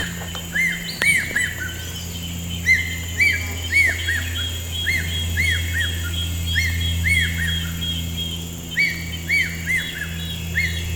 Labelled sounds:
Ornate Hawk-Eagle (Spizaetus ornatus)
- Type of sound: call
- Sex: male
- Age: adult
- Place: Seliba River clamping, Brokopondo District, Suriname
- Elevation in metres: 10